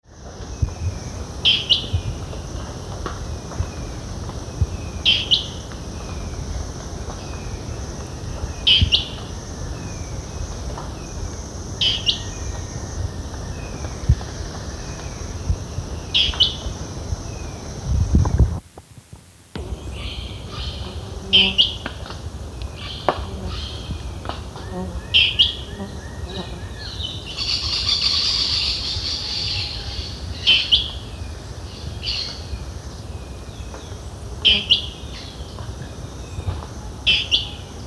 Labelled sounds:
Dwarf Tyrant-Manakin (Tyranneutes stolzmanni)
- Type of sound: song
- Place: Morona-Santiago: e-slope Cord. de Cutucú: Uuntsuants, Ecuador
- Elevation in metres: 650
- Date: 2002-01-24 09:20